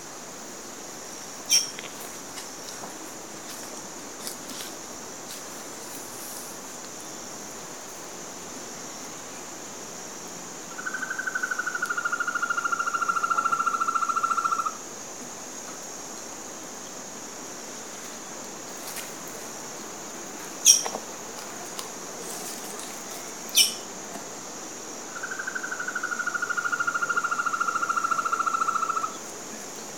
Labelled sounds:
Masked Antpitta (Hylopezus auricularis)
- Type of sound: song